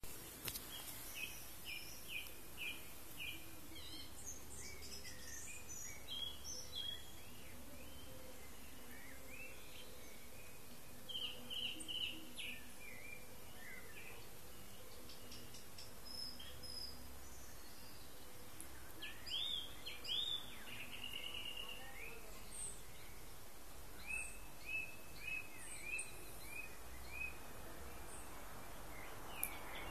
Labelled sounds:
Song Thrush (Turdus philomelos)
- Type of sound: song
- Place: Provins, Seine-et-Marne, Île-de-France, France
- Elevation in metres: 90
- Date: 2016-08-07 22:00
- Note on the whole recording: The bird was singing from a park with a lot of trees. It sings every day from that place in the morning and in the evening